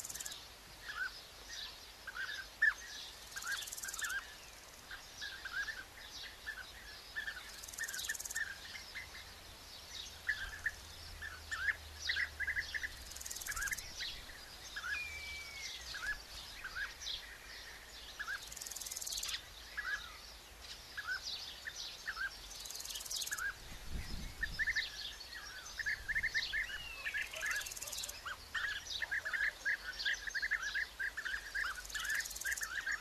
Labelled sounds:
European Bee-eater (Merops apiaster)